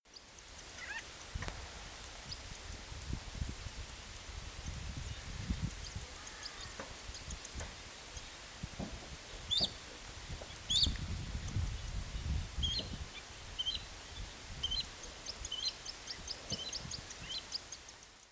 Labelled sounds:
Gull-billed Tern (Gelochelidon nilotica)
- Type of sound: begging call, call
- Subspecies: nilotica
- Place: Marais de Remoules (Camargue), Arles, Bouches-du-Rhone, France
- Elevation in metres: 1
- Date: 2013-08-21 07:30
- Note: Call by adult at start of recording, then (0:09 onward) by juvenile